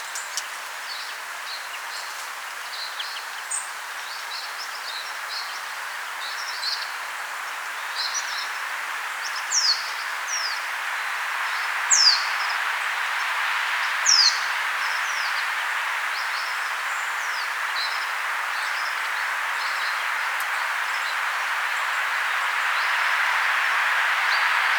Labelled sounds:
Common Reed Bunting (Emberiza schoeniclus)
- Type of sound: flight call